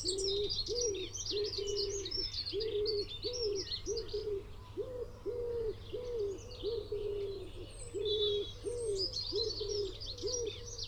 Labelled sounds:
European Robin (Erithacus rubecula)
- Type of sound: song